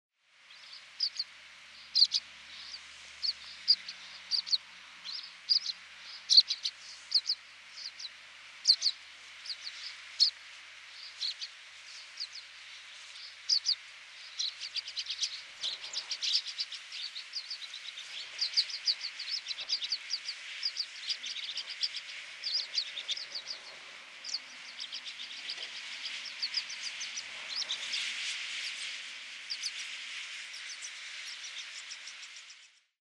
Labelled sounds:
Ankober Serin (Crithagra ankoberensis)
- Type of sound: call
- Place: Gemessa Gedel, Ethiopia
- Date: 2015-12-02 17:00
- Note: Calls of a small flock moving along a cliff side